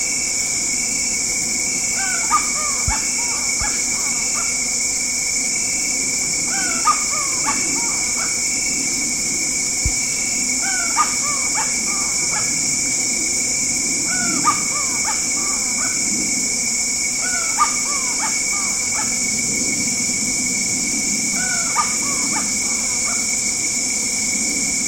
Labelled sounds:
Grey Junglefowl (Gallus sonneratii)
- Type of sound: call
- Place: Tamhini, Pune, India
- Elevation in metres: 600
- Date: 2011-04-09 19:08